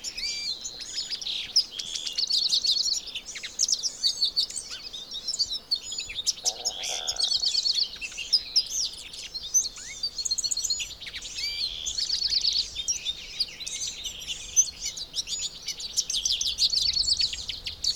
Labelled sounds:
Lawrence's Goldfinch (Spinus lawrencei)
- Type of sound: song